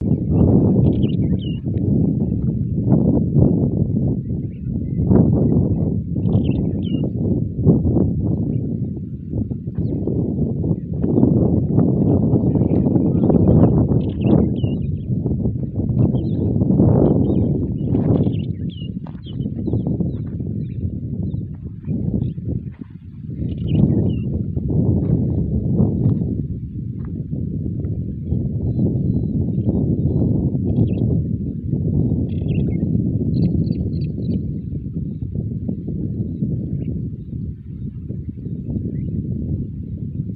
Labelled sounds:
Capped Wheatear (Oenanthe pileata)
- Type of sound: call, song
- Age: adult
- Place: Nanja dam, Monduli, Arusha Region, Tanzania
- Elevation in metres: 1400
- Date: 2020-08-19 17:03
- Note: bird in open field perched